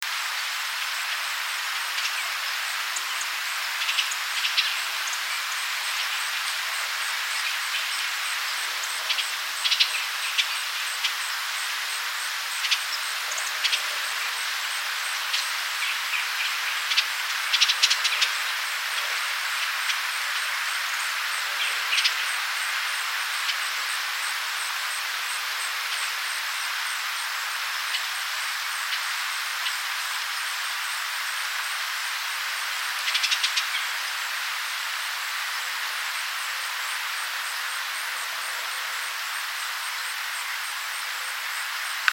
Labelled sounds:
Eastern Bluebird (Sialia sialis)
- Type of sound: call
- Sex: female, male
- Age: adult
- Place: John James Audubon Center (near Audubon), Montgomery County, Pennsylvania, United States
- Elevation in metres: 50
- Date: 2019-11-11 15:04